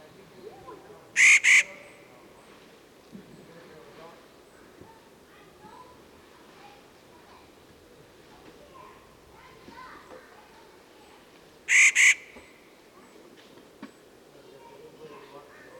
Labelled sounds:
Clark's Nutcracker (Nucifraga columbiana)
- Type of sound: call